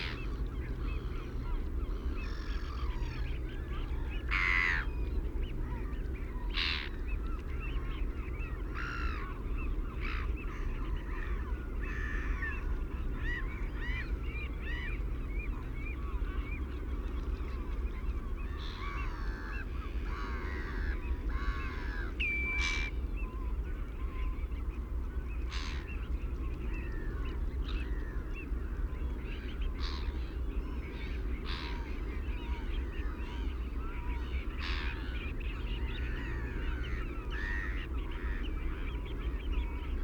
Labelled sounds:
Black-headed Gull (Chroicocephalus ridibundus)